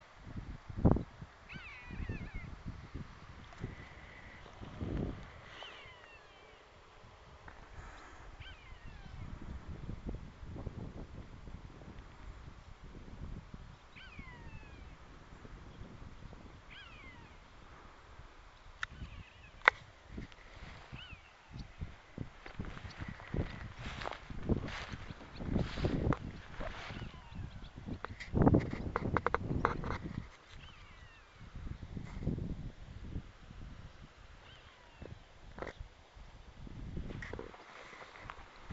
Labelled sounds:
Common Buzzard (Buteo buteo)
- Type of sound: flight call
- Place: Komsomolskiy rayon, Хабаровский край, Russian Federation
- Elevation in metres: 120
- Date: 2013-08-01 12:00